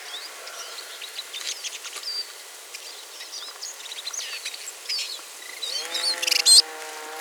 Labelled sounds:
Eurasian Siskin (Spinus spinus)
- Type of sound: call, flight call, song
- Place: Włodawa (near Wlodawa), włodawski, lubelskie, Poland
- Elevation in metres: 170
- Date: 2019-03-20 09:00